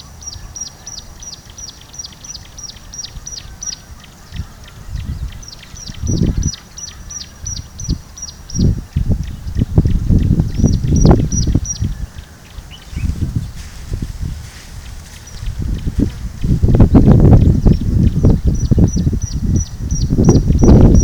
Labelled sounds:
Tawny-flanked Prinia (Prinia subflava)
- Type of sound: song